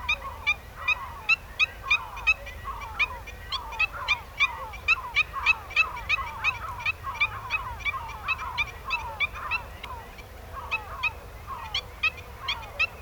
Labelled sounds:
Black-winged Stilt (Himantopus himantopus)
- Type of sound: call